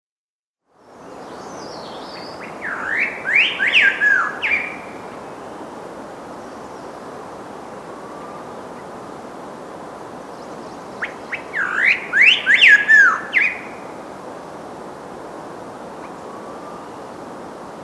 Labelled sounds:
Striated Laughingthrush (Grammatoptila striata)
- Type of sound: song
- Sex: male
- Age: adult
- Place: Saisema monastery, lower Apsuwa valley, Sankhuwasabha (near Yaphu), Koshi, Eastern Development Region, Nepal
- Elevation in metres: 2400
- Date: 1990-04-05 09:15